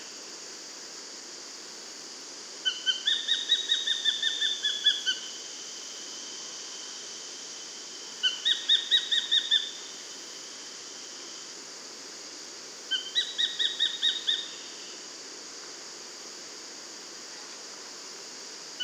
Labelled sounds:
Grey Goshawk (Accipiter novaehollandiae)
- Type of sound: Call